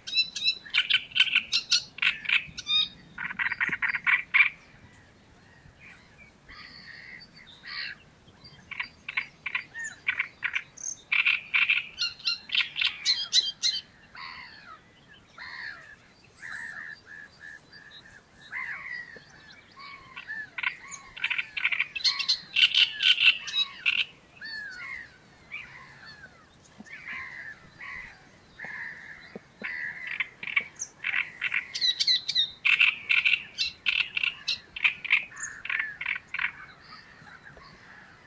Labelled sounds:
Great Reed Warbler (Acrocephalus arundinaceus)
- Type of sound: song